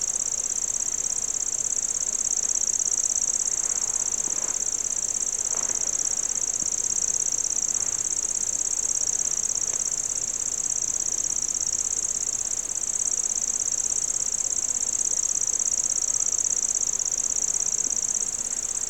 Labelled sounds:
Lanceolated Warbler (Locustella lanceolata)
- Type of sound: song